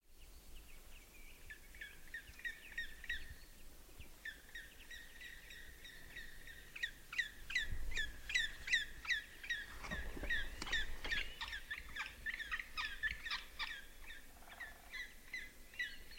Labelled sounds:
Grey-headed Woodpecker (Picus canus)
- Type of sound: call, flight call
- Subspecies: canus
- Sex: female, male
- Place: Meeksi Parish, Tartu maakond, Estonia
- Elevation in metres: 40
- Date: 2017-03-29 07:00
- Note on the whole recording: Alarming pair